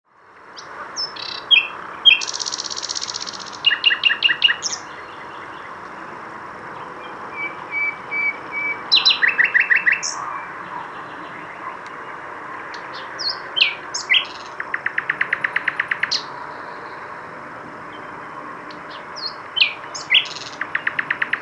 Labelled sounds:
Common Nightingale (Luscinia megarhynchos)
- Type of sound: song
- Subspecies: megarhynchos
- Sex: male
- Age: adult
- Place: Kraków, Kraków, Małopolskie, Poland
- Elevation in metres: 200
- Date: 2022-05-13 22:00